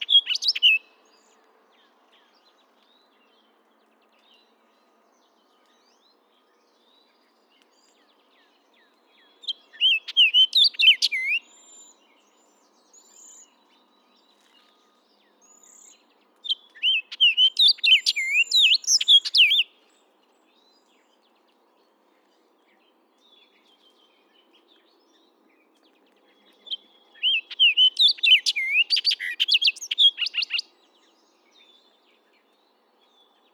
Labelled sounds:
Orchard Oriole (Icterus spurius)
- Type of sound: song